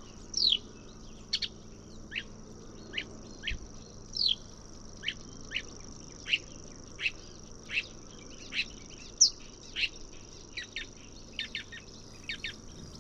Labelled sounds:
Marsh Warbler (Acrocephalus palustris)